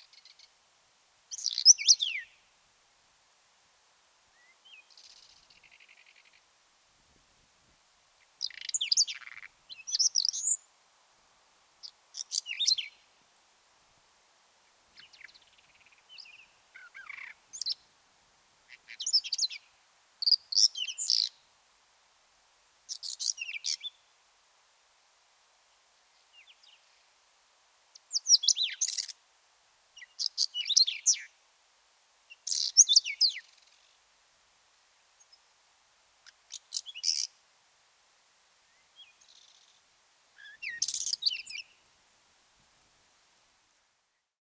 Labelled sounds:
Whinchat (Saxicola rubetra)
- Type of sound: song